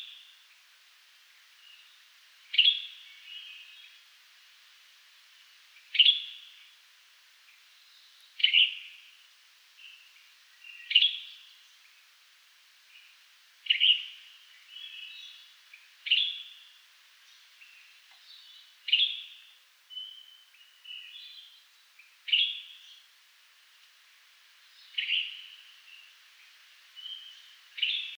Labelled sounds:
Western Tanager (Piranga ludoviciana)